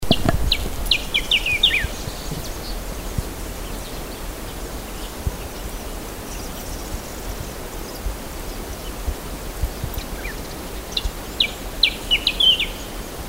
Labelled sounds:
Moustached Grass Warbler (Melocichla mentalis)
- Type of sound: song
- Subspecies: mentalis
- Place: Mole National Park, Ghana
- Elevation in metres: 100
- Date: 2010-03-07
- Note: Song from single bird in dry bush country